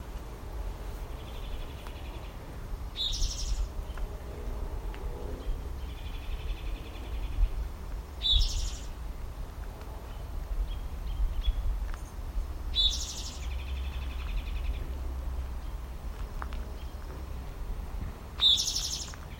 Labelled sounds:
Spotted Towhee (Pipilo maculatus)
- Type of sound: call, song
- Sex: male
- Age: adult
- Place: Wedgwood, Seattle, King County, Washington, United States
- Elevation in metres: 100
- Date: 2020-04-07 18:50
- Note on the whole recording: Recorded with Voice Record Pro on iPhone7, normalized to -3dB and converted to mp3. Beginning and end trimmed to remove noises by the recordist but otherwise no modifications